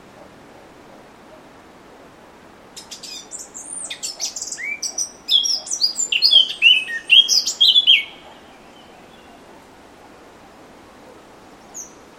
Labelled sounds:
Eurasian Blackcap (Sylvia atricapilla)
- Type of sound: song